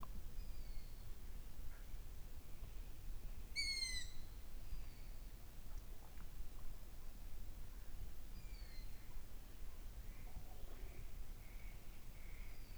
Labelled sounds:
Long-eared Owl (Asio otus)
- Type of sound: begging call, nocturnal flight call, hatchling or nestling
- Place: Quinta da Vinagreira, Angra do Heroísmo, Açores, Portugal
- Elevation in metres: 130
- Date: 2023-07-11 01:49